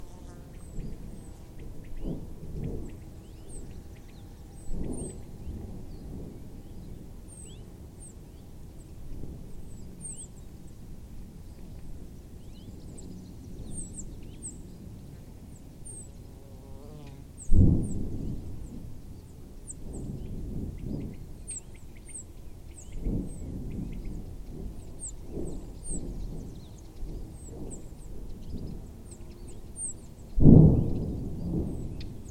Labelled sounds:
Common Quail (Coturnix coturnix)
- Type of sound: song
- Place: Rifugio Sapienza, Etna, Provincia di Catania, Sicilia, Italy
- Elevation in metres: 1700
- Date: 2019-07-18 15:42